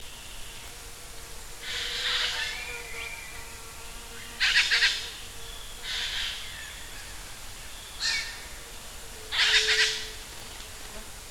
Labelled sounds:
San Blas Jay (Cyanocorax sanblasianus)
- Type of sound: call
- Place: Barranca el Choncho, Jalisco, Mexico
- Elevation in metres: 200
- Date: 2002-03-29 08:30
- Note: ID certainty 100%. (Archiv. tape 143 side B track 32 seq. A)